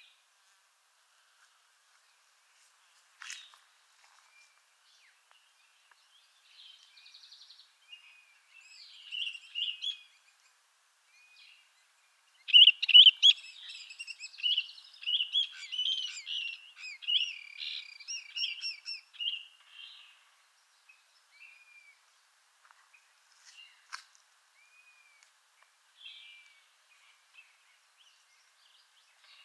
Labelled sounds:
Dusky-capped Flycatcher (Myiarchus tuberculifer)
- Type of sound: call